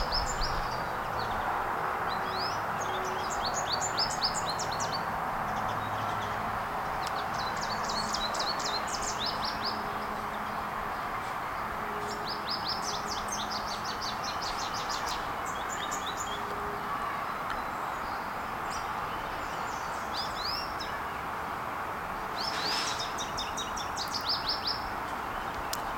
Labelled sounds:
American Goldfinch (Spinus tristis)